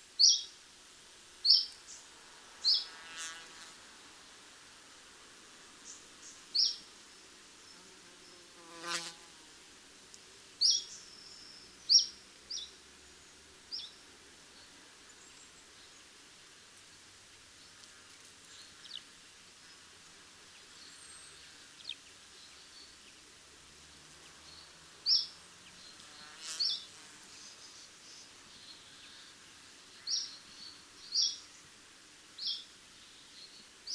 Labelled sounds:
Common Chiffchaff (Phylloscopus collybita)
- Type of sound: call